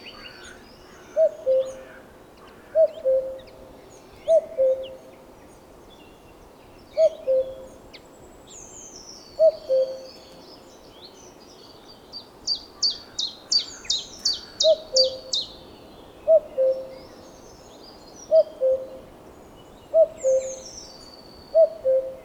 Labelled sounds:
Common Cuckoo (Cuculus canorus)
- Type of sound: song